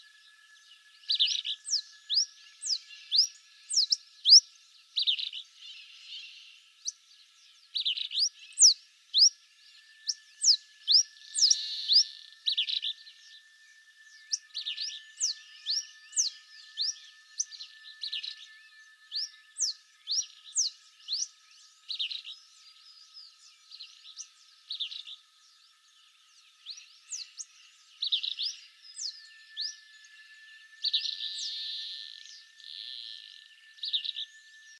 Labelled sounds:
White-tipped Plantcutter (Phytotoma rutila)
- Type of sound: song